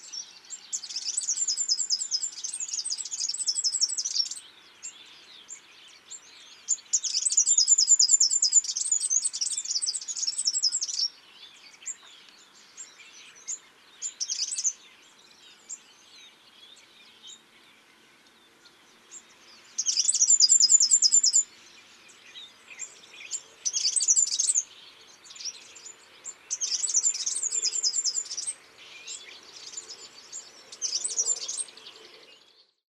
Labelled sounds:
Southern Double-collared Sunbird (Cinnyris chalybeus)
- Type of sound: song